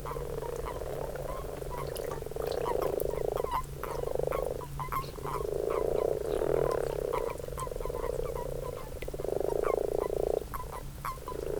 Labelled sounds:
Common Frog (Rana temporaria)
- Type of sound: advertisement call